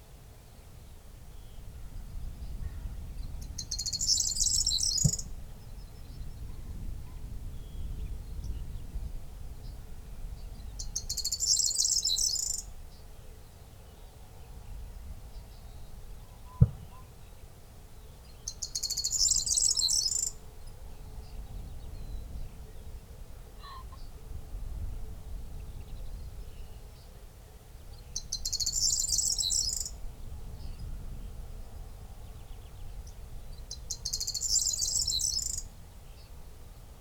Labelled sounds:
Corn Bunting (Emberiza calandra)
- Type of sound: song